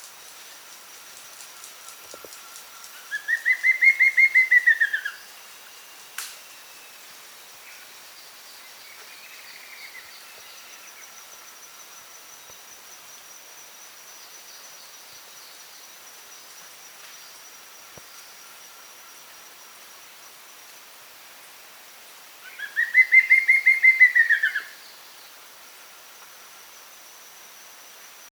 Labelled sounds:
Spot-breasted Antvireo (Dysithamnus stictothorax)
- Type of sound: song